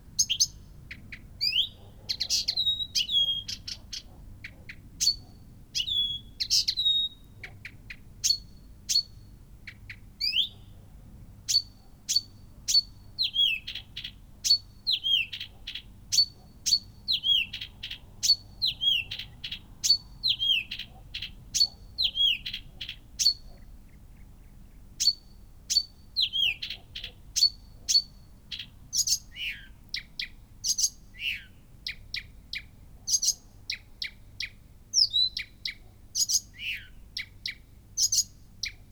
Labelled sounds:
Blyth's Reed Warbler (Acrocephalus dumetorum)